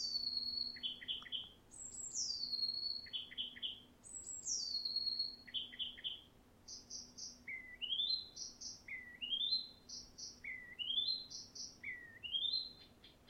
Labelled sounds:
Blyth's Reed Warbler (Acrocephalus dumetorum)
- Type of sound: song